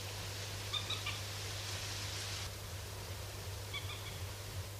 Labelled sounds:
Common Moorhen (Gallinula chloropus)
- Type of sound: nocturnal flight call
- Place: Pléhédel, Côtes-d'Armor, Bretagne, France
- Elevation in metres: 90
- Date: 2020-10-11 01:30